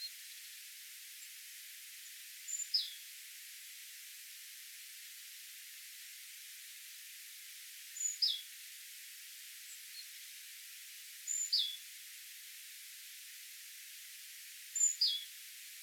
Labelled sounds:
Great Tit (Parus major)
- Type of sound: call